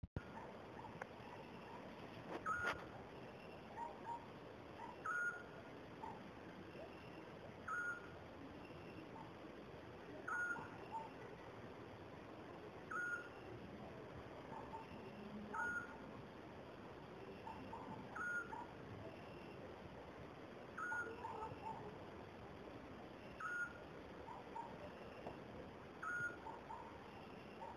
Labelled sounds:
Eurasian Scops Owl (Otus scops)
- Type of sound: call
- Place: Albeștii Pământeni, Comuna Albeștii de Argeș, Județul Argeș, Romania
- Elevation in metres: 500
- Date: 2019-08-10 22:10